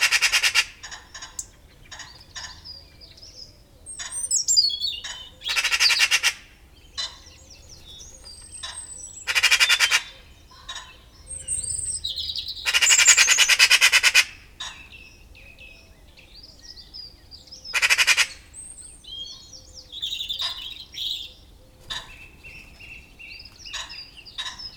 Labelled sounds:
Eurasian Magpie (Pica pica)
- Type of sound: call